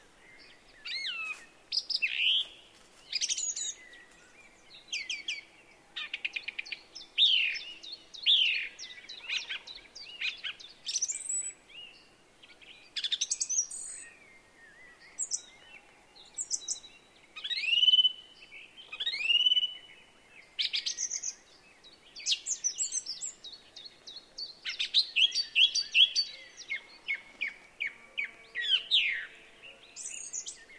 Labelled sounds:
Song Thrush (Turdus philomelos)
- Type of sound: song